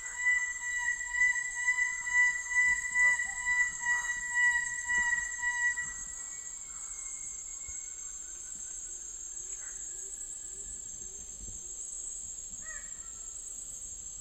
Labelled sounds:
Greater Bird-of-paradise (Paradisaea apoda)
- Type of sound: call